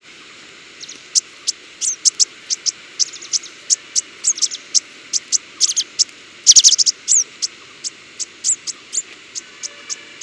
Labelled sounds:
Black-throated Sunbird (Aethopyga saturata)
- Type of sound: call
- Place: Ta Nung Valley Da Lat, Lam Dong, Vietnam
- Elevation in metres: 1200
- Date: 2013-01-05 08:20
- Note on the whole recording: Call from a male